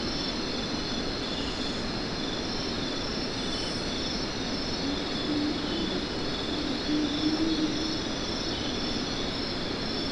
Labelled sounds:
Nocturnal Curassow (Nothocrax urumutum)
- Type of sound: song